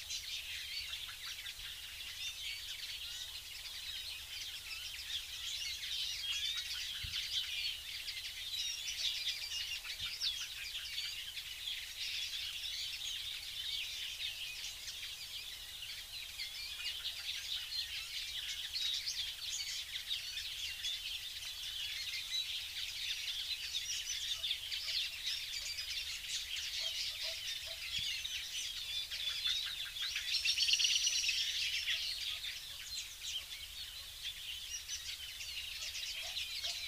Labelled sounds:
Common Linnet (Linaria cannabina)